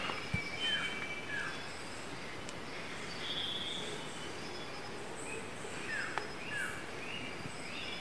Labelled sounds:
Collared Trogon (Trogon collaris)
- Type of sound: call
- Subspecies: heothinus
- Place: Darién Province, Panama
- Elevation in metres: 1700
- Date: 2016-09-29 07:00